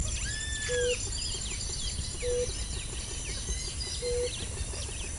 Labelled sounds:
Blue Ground Dove (Claravis pretiosa)
- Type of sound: song
- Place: Reserva Ecológica de Guapiaçu, RJ, Brazil
- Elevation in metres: 30
- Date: 2010-12-28 08:03